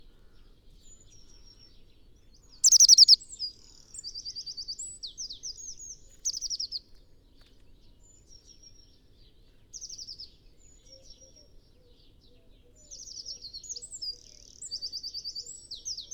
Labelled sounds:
Eurasian Blue Tit (Cyanistes caeruleus)
- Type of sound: call, song
- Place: Ryedale District (near Helperthorpe), North Yorkshire, England, United Kingdom
- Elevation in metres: 80
- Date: 2017-05-01 05:22